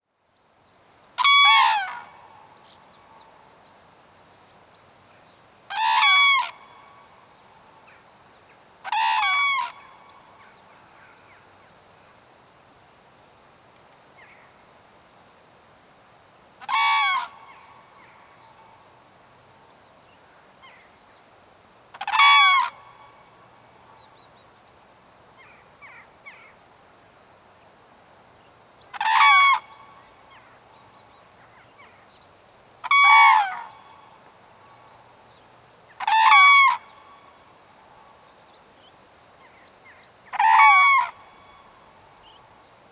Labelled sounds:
Common Crane (Grus grus)
- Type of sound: call, flight call
- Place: Säräisniemi, Vaala, Kainuu, Finland
- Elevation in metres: 130
- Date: 2023-09-09 08:34